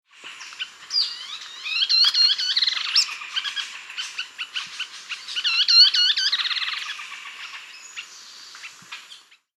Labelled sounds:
Tawny-crowned Greenlet (Tunchiornis ochraceiceps)
- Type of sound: call
- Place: Esquinas lodge, Piedras Blancas NP, Puntarenas, Costa Rica
- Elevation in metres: 100
- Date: 2010-03-20 10:35
- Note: (Background: Buff-throated Foliagegleaner)